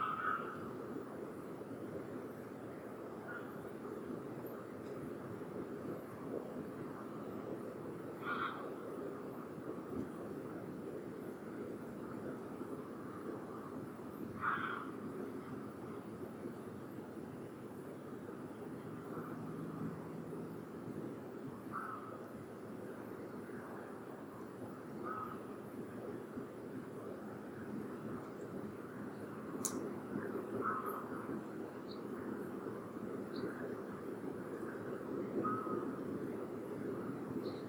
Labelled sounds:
Greylag Goose (Anser anser)
- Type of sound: flight call